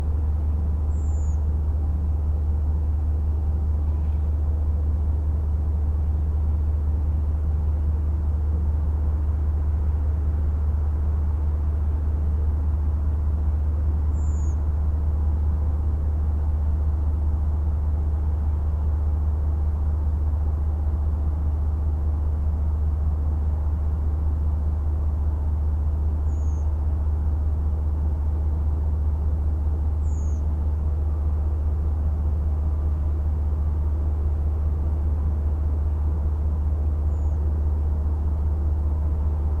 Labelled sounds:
Redwing (Turdus iliacus)
- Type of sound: nocturnal flight call
- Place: Ferrol (cerca de Narón), A Coruña, Galicia, Spain
- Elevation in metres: 10
- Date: 2021-10-27 02:00